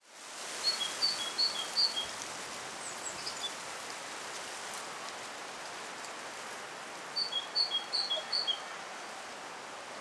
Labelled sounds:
Great Tit (Parus major)
- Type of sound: song
- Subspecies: excelsus
- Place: Centre de Camping, Ain Soltane, Ghardimaou, Gouvernorat de Jendouba, Tunisia
- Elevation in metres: 750
- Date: 2016-02-23 10:15
- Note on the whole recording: 2 males singing. High-pass filtered (1500Hz, 6dB)